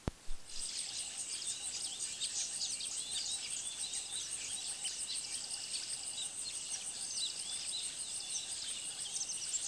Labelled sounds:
Northern Red Bishop (Euplectes franciscanus)
- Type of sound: song
- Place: Mole National P[ark, Ghana
- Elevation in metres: 150
- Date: 2021-11-02 08:00